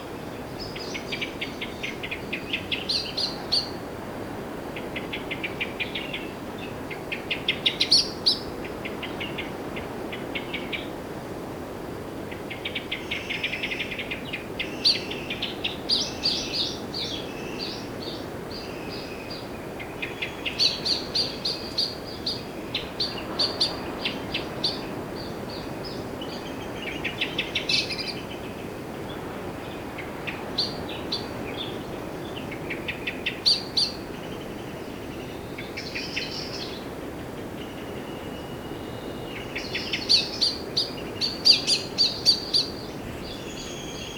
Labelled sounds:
Common Blackbird (Turdus merula)